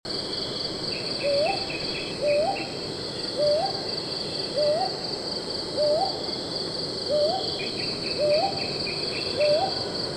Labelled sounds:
Brown Hawk-Owl (Ninox scutulata)
- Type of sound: song
- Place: Cat Tien National Park, Cochinchina, Vietnam
- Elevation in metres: 70
- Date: 2013-01-02 05:40